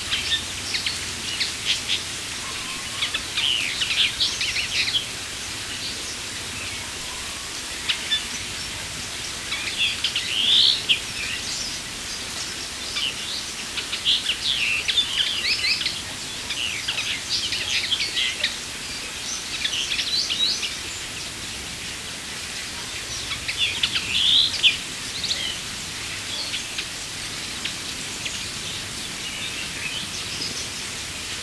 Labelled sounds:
Common Linnet (Linaria cannabina)
- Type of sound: song